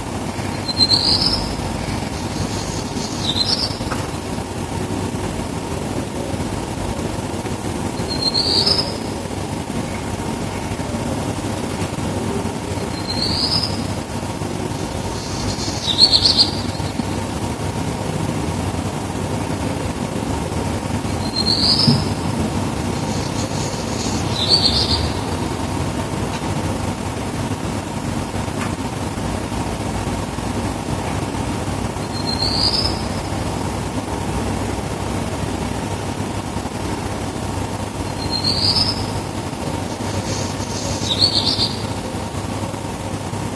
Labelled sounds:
Black Redstart (Phoenicurus ochruros)
- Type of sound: song